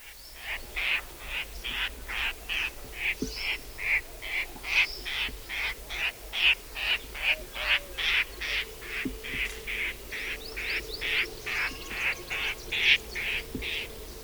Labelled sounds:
Indian Roller (Coracias benghalensis)
- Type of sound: call
- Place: Surendra (near Shivpuri), Shivpuri, Madhya Pradesh, India
- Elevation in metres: 460